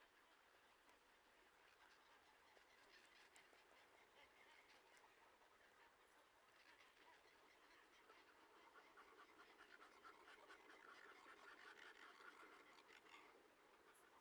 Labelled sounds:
Antarctic Petrel (Thalassoica antarctica)